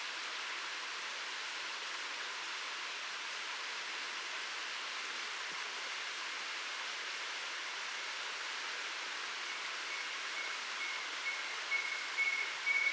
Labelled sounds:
Eared Quetzal (Euptilotis neoxenus)
- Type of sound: song